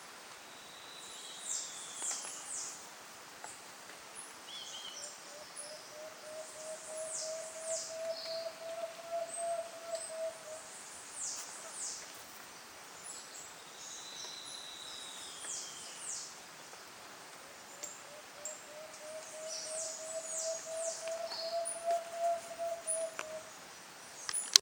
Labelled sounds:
Plain-backed Antpitta (Grallaria haplonota)
- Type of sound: song